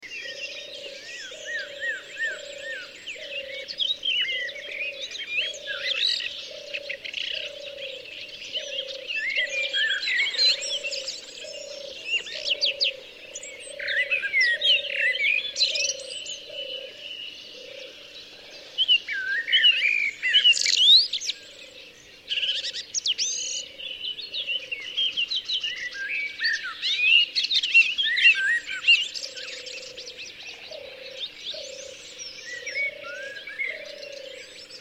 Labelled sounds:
European Turtle Dove (Streptopelia turtur)
- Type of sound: song
- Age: adult
- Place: Le Breuil, Allier, Auvergne-Rhône-Alpes, France
- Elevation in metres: 380
- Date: 2021-05-16 07:00